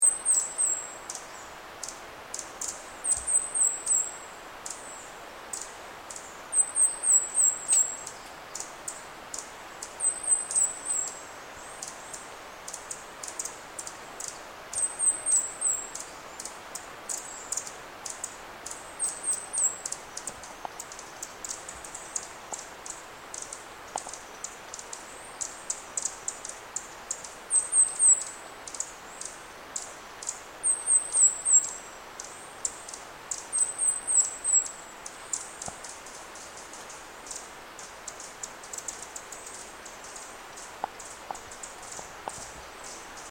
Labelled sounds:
Red-keeled Flowerpecker (Dicaeum australe)
- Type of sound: song
- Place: Mindanao; Zamboanga, Pasonanca Watershed Reserve, Sitio Canucutan, intake, Philippines
- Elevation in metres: 60
- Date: 2009-12-07
- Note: Previously published on AVoCet as AV10911. Certainty: 100%. ID determined by: not specifically indicated; recordist normally sees birds recorded and indicates if any question. GPS: recordist's estimate